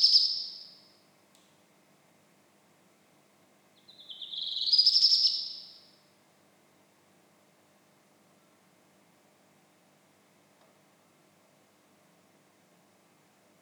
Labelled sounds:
Black Redstart (Phoenicurus ochruros)
- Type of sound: song